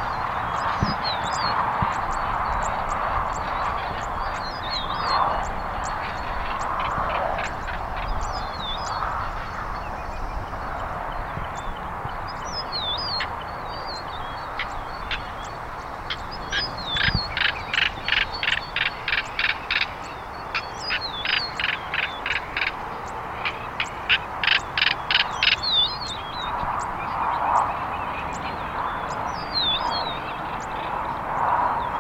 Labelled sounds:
Rufous-naped Lark (Mirafra africana)